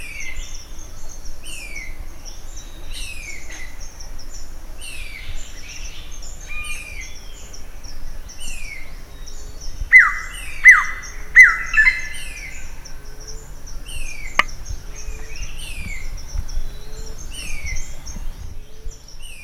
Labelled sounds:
Greater Racket-tailed Drongo (Dicrurus paradiseus)
- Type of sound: call